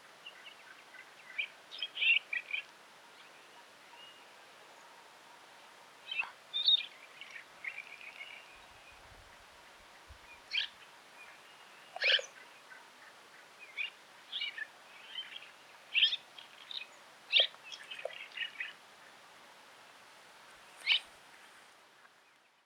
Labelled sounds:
Red-rumped Swallow (Cecropis daurica)
- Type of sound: call